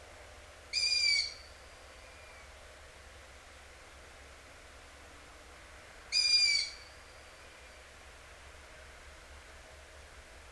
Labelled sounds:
Long-eared Owl (Asio otus)